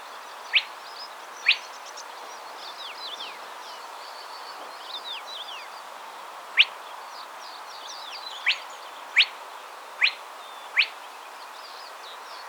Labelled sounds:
Spotted Crake (Porzana porzana)
- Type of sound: song